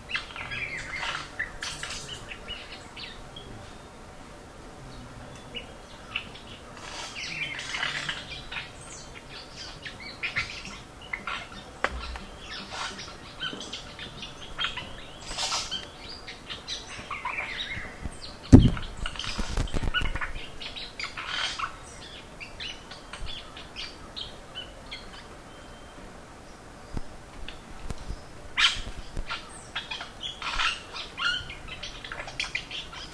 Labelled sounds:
Yellow-rumped Cacique (Cacicus cela)
- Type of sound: song